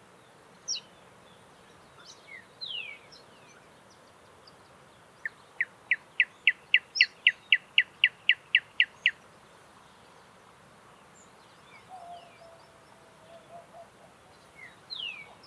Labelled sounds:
Elegant Crescentchest (Melanopareia elegans)
- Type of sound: song